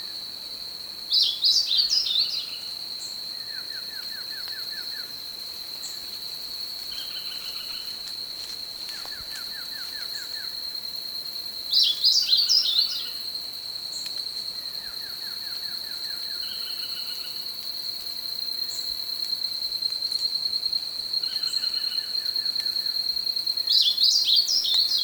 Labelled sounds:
Blackish-blue Seedeater (Amaurospiza moesta)
- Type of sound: song
- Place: Campo Mourão, Paraná, Brazil
- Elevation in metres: 650
- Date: 2016-01-16 07:00